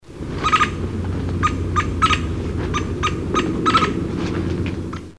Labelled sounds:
Guayaquil Woodpecker (Campephilus gayaquilensis)
- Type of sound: call
- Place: Guayas: Cerro Blanco, Ecuador
- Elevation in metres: 50
- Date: 1992-07-27 7:25